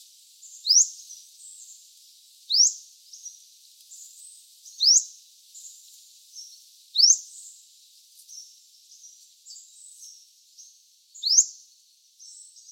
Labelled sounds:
Purple-throated Sunbird (Leptocoma sperata)
- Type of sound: call
- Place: San Agustin, Romblon, MIMAROPA, Philippines
- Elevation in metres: 70
- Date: 2017-06-03 10:30